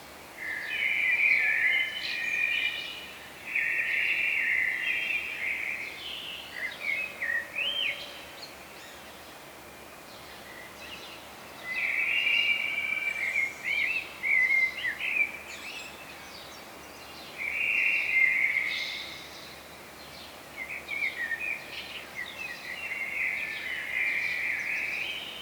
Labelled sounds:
Common Blackbird (Turdus merula)
- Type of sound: song